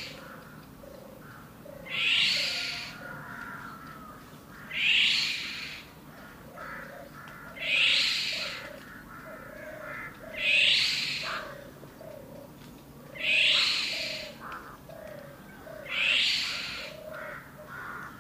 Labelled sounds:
Eurasian Golden Oriole (Oriolus oriolus)
- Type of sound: call